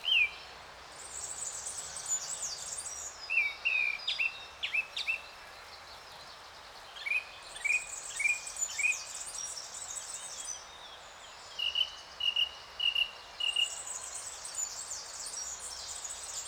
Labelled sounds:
Song Thrush (Turdus philomelos)
- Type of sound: song